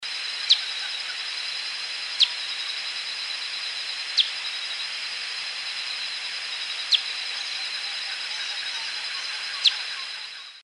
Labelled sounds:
Ruby-crowned Tanager (Tachyphonus coronatus)
- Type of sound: call
- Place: Casca d'Anta, Parque Nacional da Serra da Canastra, Minas Gerais, Brazil
- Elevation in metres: 900
- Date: 1998-10-23 07:30
- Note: Casca d'Anta. Gallery forest. Male on telephone wire. In the distance Masked Titi Monkey (Callicebus personatus)